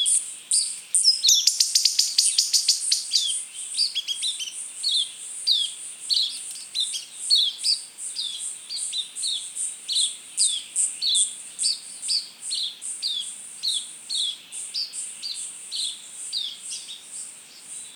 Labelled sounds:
Cape White-eye (Zosterops virens)